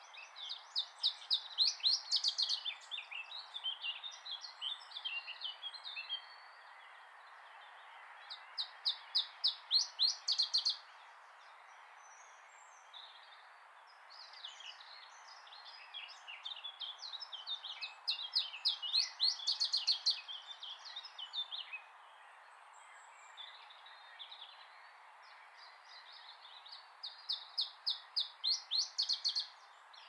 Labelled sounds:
Iberian Chiffchaff (Phylloscopus ibericus)
- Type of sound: song
- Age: adult
- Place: Great Britain (near London), Greater London, England, United Kingdom
- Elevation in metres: 10
- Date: 2020-05-17 05:00